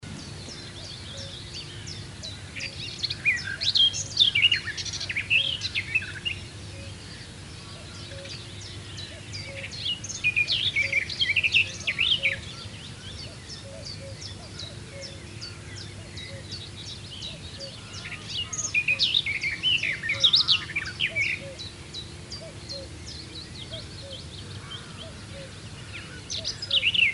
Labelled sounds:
Garden Warbler (Sylvia borin)
- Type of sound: song
- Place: Porsemosen, Denmark
- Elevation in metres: 11
- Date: 2011-07-04 09:00